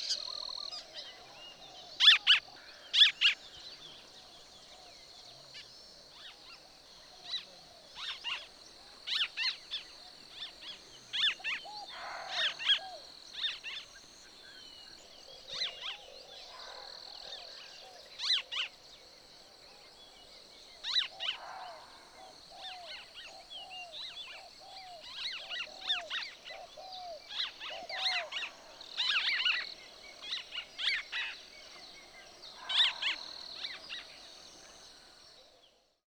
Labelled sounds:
Crested Treeswift (Hemiprocne coronata)
- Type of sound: call